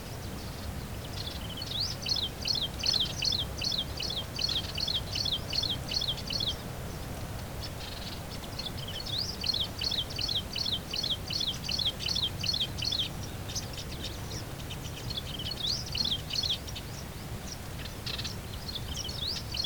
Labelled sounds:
Jungle Prinia (Prinia sylvatica)
- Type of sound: song